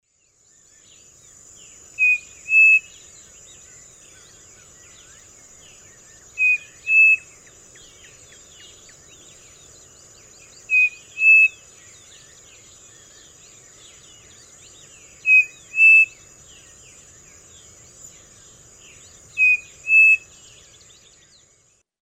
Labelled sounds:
Striped Cuckoo (Tapera naevia)
- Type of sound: call
- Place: Guayas: La Rinconada, Ecuador
- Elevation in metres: 170